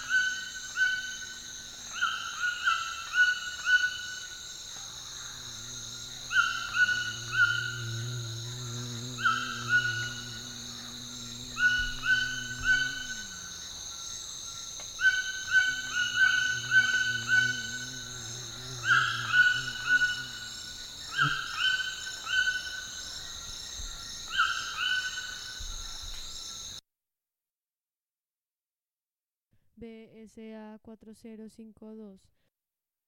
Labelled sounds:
White-throated Toucan (Ramphastos tucanus)
- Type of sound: song